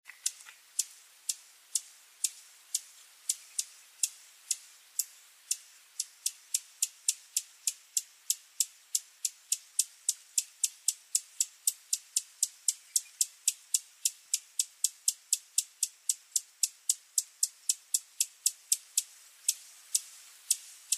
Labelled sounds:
Anna's Hummingbird (Calypte anna)
- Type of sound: call
- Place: Portal, Arizona, United States
- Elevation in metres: 1400
- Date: 2012-11-02 06:35
- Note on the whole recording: a migrant or winterer at this location; calls of perched adult male